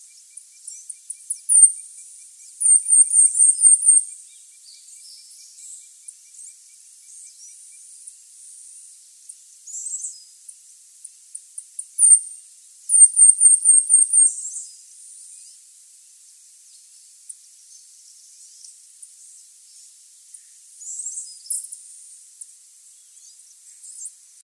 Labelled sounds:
Dotted Tanager (Ixothraupis varia)